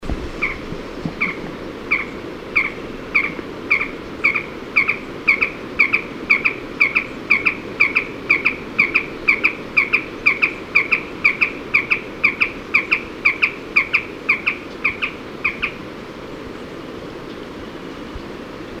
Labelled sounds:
Long-tailed Tapaculo (Scytalopus micropterus)
- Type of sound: song
- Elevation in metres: 2035
- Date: 1991-08-23 06:20